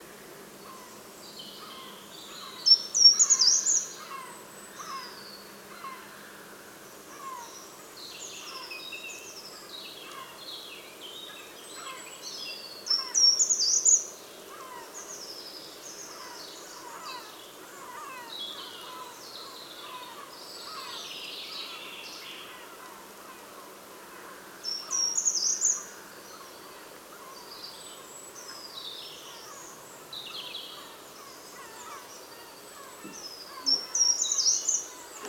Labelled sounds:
Short-toed Treecreeper (Certhia brachydactyla)
- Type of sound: song
- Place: Plati re island, river Rhone, France
- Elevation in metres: 135
- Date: 2003-09-03 10:00